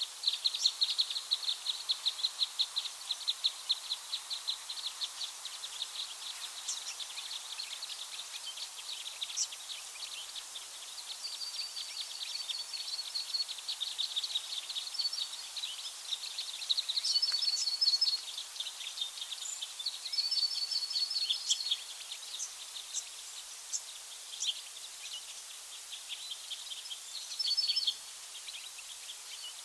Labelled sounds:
Red Crossbill (Loxia curvirostra)